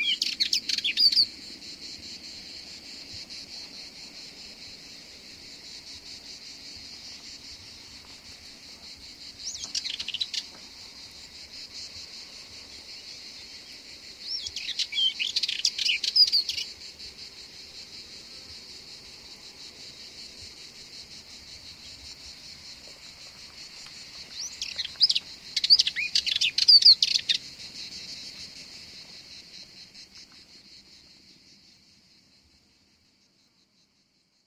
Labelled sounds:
Sardinian Warbler (Curruca melanocephala)
- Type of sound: song